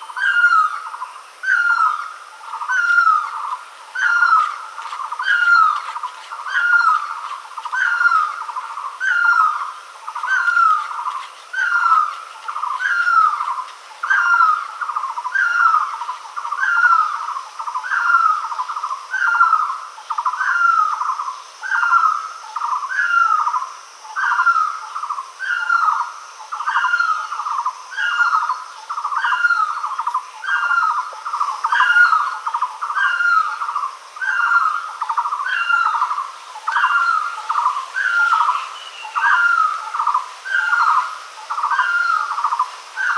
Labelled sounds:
Great Barbet (Psilopogon virens)
- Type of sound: song